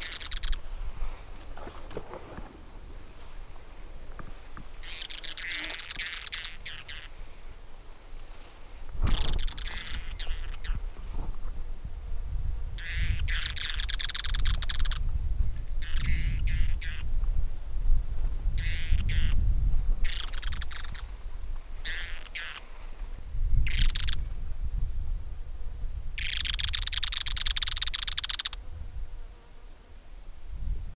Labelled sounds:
Chotoy Spinetail (Schoeniophylax phryganophilus)
- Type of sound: song